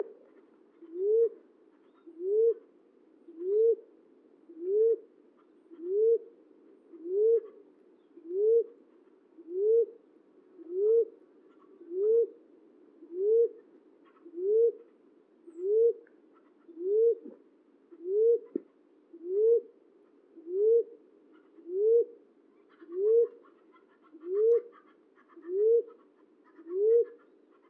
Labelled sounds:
Maroon-chested Ground Dove (Paraclaravis mondetoura)
- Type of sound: song
- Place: Chuspipata, La Paz, Bolivia
- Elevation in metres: 3000
- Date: 2023-12-19 07:46